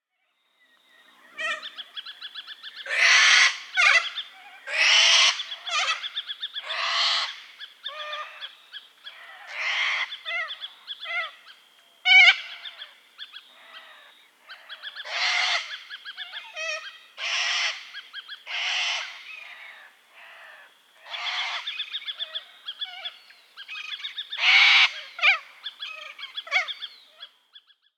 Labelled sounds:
Little Corella (Cacatua sanguinea)
- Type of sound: call
- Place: Mutawintji National Park, New South Wales, Australia
- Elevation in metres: 220
- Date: 2016-09-07 17:00